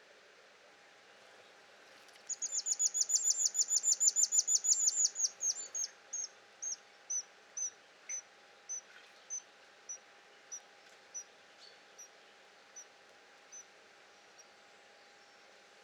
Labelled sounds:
White-throated Dipper (Cinclus cinclus)
- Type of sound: begging call